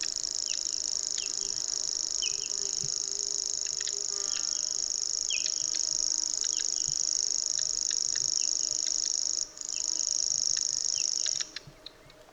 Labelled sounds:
Common Grasshopper Warbler (Locustella naevia)
- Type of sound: song